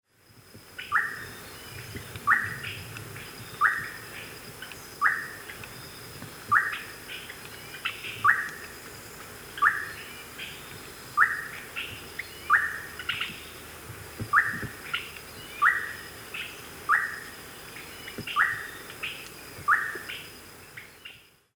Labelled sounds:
Short-tailed Antthrush (Chamaeza campanisona)
- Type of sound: call
- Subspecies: punctigula
- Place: Napo: km 11.6 Narupa-Loreto road, Ecuador
- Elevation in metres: 1350
- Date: 1995-11-24 09:30